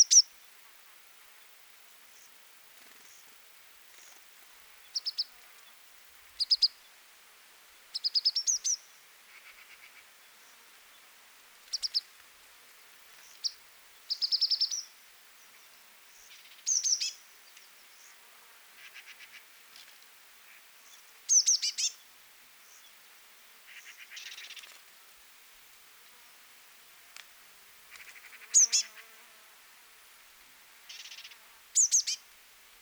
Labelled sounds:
Azure Tit (Cyanistes cyanus)
- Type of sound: call